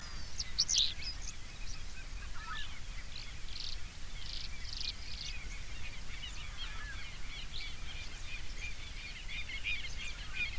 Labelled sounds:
Correndera Pipit (Anthus correndera)
- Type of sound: song
- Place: Mostardas area, Rio Grande do Sul, Brazil
- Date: 2005-08-03 08:15
- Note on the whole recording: ID certainty 90%. (Archiv. tape 379 side B track 25 seq. A)